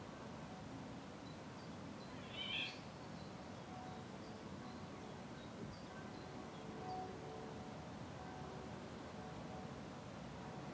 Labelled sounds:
Eurasian Golden Oriole (Oriolus oriolus)
- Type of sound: call